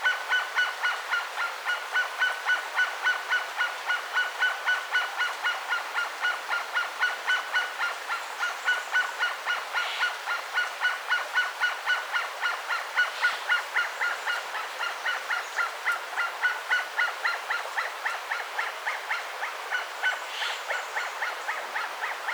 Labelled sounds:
Bearded Guan (Penelope barbata)
- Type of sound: call